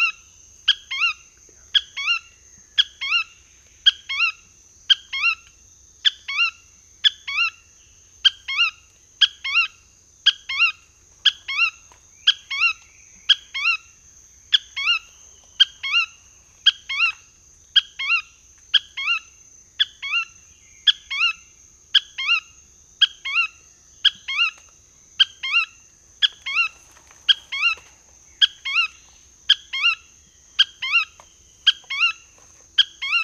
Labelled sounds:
Ruddy Spinetail (Synallaxis rutilans)
- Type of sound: song